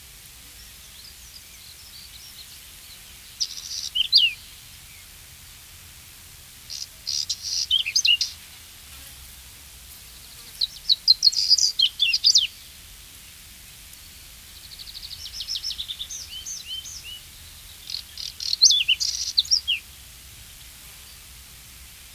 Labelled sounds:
Whinchat (Saxicola rubetra)
- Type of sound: song